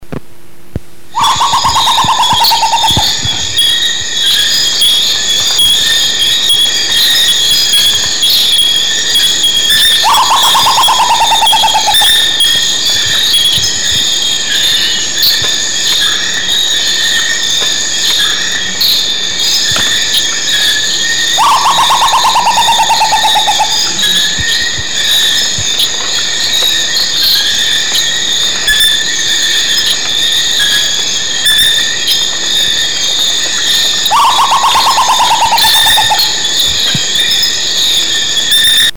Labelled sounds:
Rufous Potoo (Nyctibius bracteatus)
- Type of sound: song
- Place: Borba, State of Amazonas, Brazil
- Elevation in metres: 50
- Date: 2007-01-14 20:30